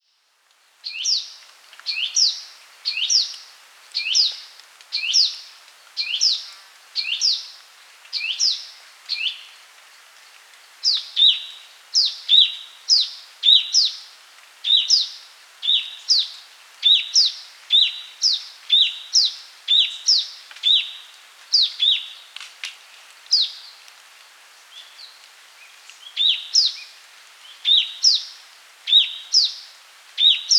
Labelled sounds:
Hill Prinia (Prinia superciliaris)
- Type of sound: duet, song
- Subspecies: erythropleura
- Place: Doi Lang West Slope, Doi Pha Hom Pok National Park, Fang, Chiang Mai, Thailand
- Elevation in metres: 1700
- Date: 2020-12-19 11:27
- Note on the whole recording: Same individuals as XC612061